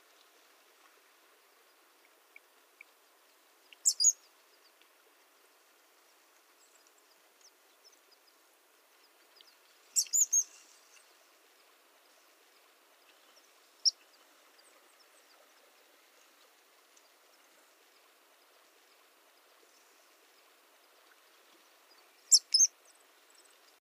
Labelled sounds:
Ochraceous-breasted Flycatcher (Nephelomyias ochraceiventris)
- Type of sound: call